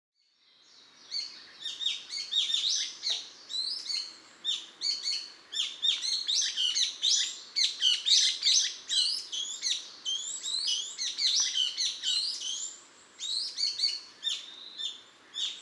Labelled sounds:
Brown-eared Bulbul (Hypsipetes amaurotis)
- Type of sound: call
- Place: Tairo-Ike, Miyakejima, Japan
- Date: 2015-05-21 10:00